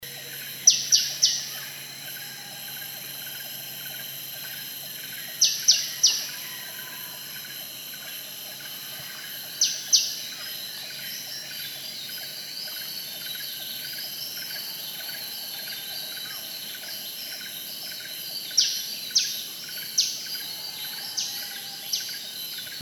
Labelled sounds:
Purple-naped Sunbird (Kurochkinegramma hypogrammicum)
- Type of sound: call
- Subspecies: hypogrammicum
- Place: Kubah National Park, nr Park HQ, Sarawak, Malaysia
- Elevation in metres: 180
- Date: 2014-02-16 08:48